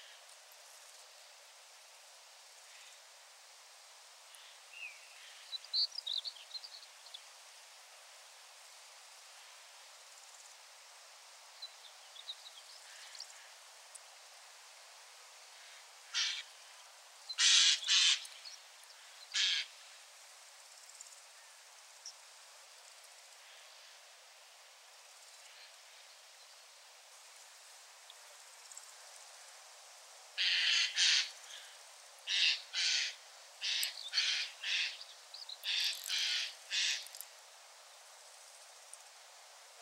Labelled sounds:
Eurasian Jay (Garrulus glandarius)
- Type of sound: call